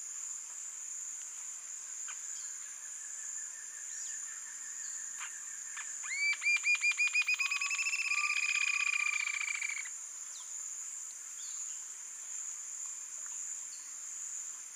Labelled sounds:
Bluish-fronted Jacamar (Galbula cyanescens)
- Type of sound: song